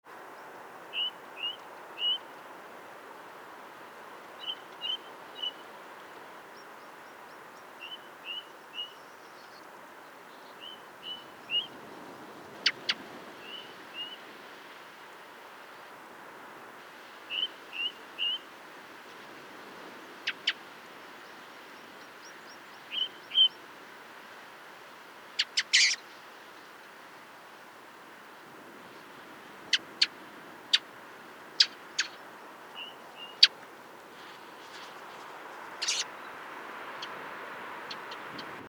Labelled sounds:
Ring Ouzel (Turdus torquatus)
- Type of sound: call, song
- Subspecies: torquatus
- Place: Stor-Mittåkläppen, Härjedalen, Sweden
- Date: 2011-06-21 11:06